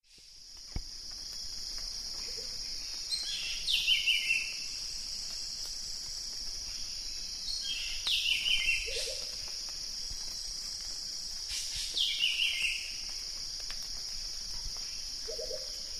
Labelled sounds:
Balicassiao (Dicrurus balicassius)
- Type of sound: song
- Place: Rajah Sikatuna NP, Bohol, Philippines
- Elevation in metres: 380
- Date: 2014-07-15 06:30
- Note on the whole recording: Two birds calling from canopy on clearing edge at dawn